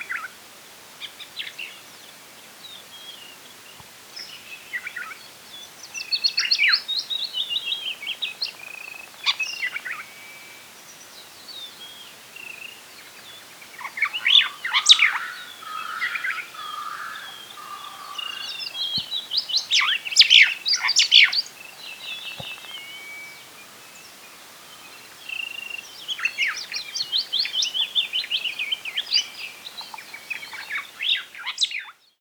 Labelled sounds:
Willow Warbler (Phylloscopus trochilus)
- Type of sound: song